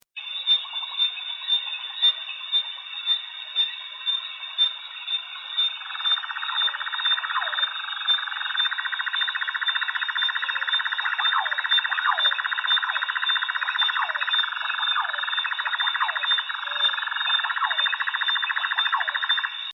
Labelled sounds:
Square-tailed Nightjar (Caprimulgus fossii)
- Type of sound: call
- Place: Gashora, Bugesera, Rwanda
- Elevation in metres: 1340
- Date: 2010-04-22 21:04
- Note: call starts with bubbling sound and midway through 2nd bird is heard doing the pow-wow call similar to Freckled Nightjar